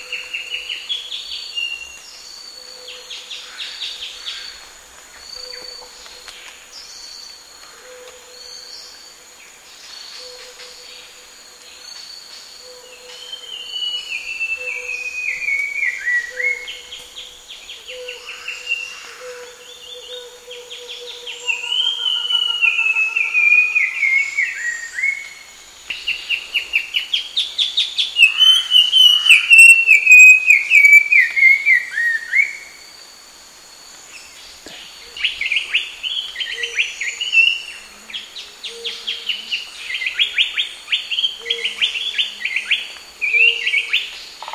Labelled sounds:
Moustached Babbler (Malacopteron magnirostre)
- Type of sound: song